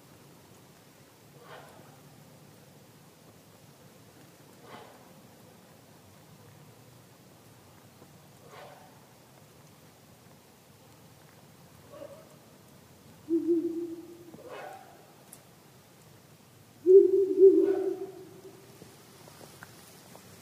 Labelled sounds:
Ural Owl (Strix uralensis)
- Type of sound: song